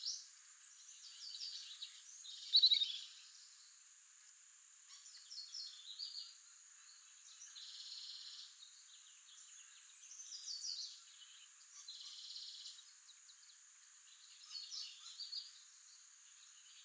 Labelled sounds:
Northern Beardless Tyrannulet (Camptostoma imberbe)